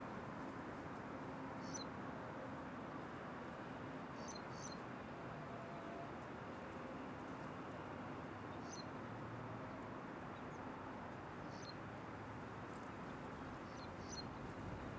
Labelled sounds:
Graceful Prinia (Prinia gracilis)
- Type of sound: song
- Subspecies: hufufae
- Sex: male
- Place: Askar Signal Terminus (near Askar), Al-Muḥāfaẓat al-Janūbīyah, Bahrain
- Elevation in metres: 0
- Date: 2022-01-07 12:00